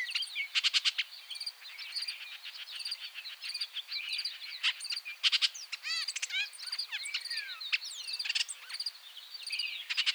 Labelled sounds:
Bullock's Oriole (Icterus bullockii)